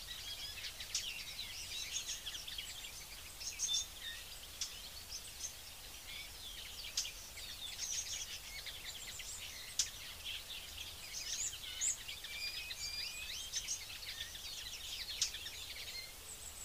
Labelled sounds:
Common Linnet (Linaria cannabina)